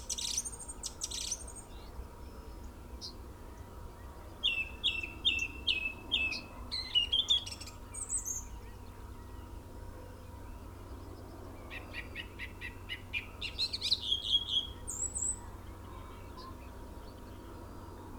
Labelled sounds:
Song Thrush (Turdus philomelos)
- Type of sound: song